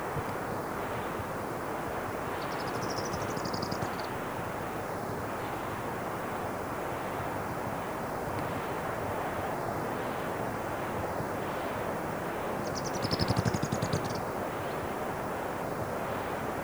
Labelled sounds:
Pale-tailed Canastero (Asthenes huancavelicae)
- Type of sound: song